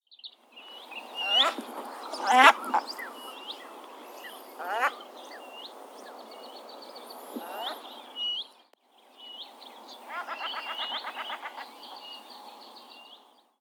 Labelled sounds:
Common Shelduck (Tadorna tadorna)
- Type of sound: flight call
- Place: Ruesdorfer Moor, Heide, Dithmarschen, Schleswig-Holstein, Germany
- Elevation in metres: 0
- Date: 2012-06-11